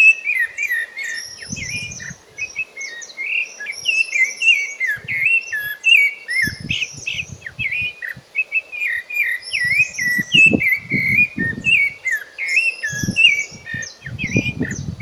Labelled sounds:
Rufous-bellied Thrush (Turdus rufiventris)
- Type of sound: song